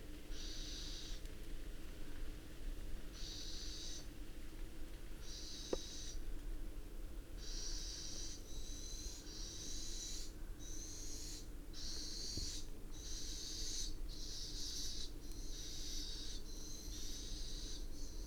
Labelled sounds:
Little Owl (Athene noctua)
- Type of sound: call